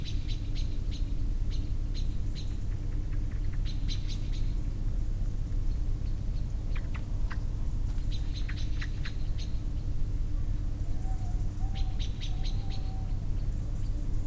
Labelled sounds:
Common Blackbird (Turdus merula)
- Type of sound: alarm call, call
- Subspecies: merula
- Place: Post Box (near Helperthorpe), North Yorkshire, England, United Kingdom
- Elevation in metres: 80
- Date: 2022-12-27 07:30